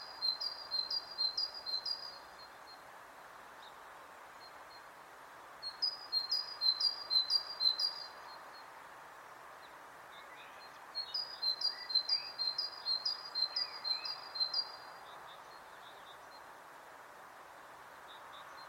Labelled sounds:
Great Tit (Parus major)
- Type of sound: song